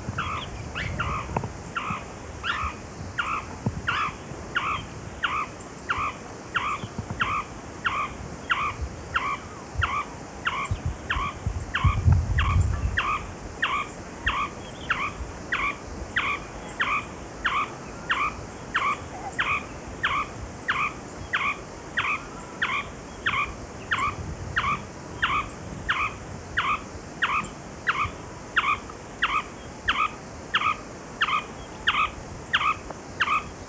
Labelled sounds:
Puna Tapaculo (Scytalopus simonsi)
- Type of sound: duet, song
- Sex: male
- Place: Cochabamba: between Cerro Pucar Pata and Cerro Khora Pampa, Ayopaya range, Bolivia
- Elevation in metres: 3400
- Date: 1997-10-21 17:40
- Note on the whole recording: Same recording as XC16118 but longer. Female advertising song and songs of two males. Ref.: CLXVIIA 60-91